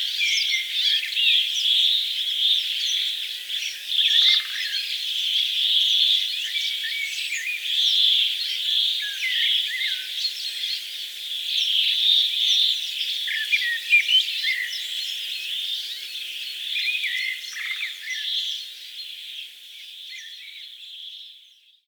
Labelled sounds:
Brambling (Fringilla montifringilla)
- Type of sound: song